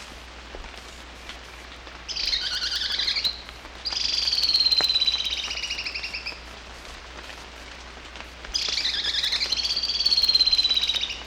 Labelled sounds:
Rufous-breasted Leaftosser (Sclerurus scansor)
- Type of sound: song